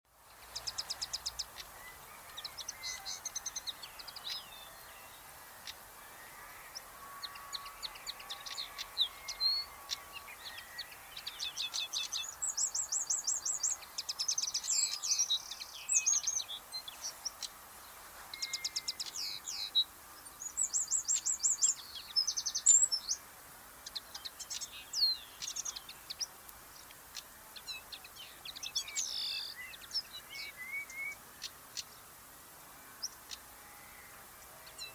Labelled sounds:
Common Linnet (Linaria cannabina)
- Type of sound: song
- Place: Sítio de Cabanas, São Vicente, Braga, Braga, Portugal
- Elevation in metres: 150
- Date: 2021-04-16 10:13